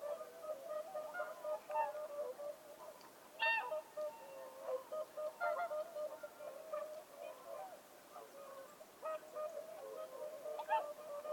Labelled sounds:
Whooper Swan (Cygnus cygnus)